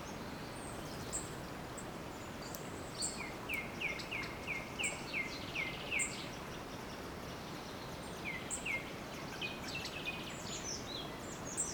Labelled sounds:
Hawfinch (Coccothraustes coccothraustes)
- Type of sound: call